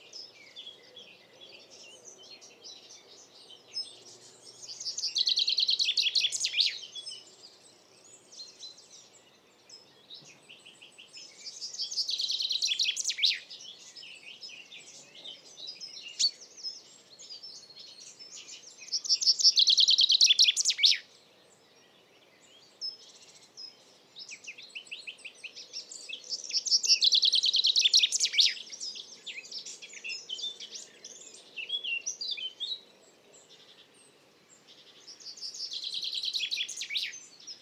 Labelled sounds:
Common Chaffinch (Fringilla coelebs)
- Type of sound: song